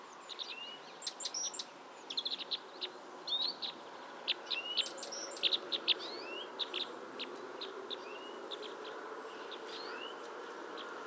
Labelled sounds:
Red Crossbill (Loxia curvirostra)
- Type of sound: flight call
- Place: Hägendorf, Olten, Solothurn, Switzerland
- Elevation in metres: 500
- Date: 2016-02-27 08:23
- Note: 2 Ind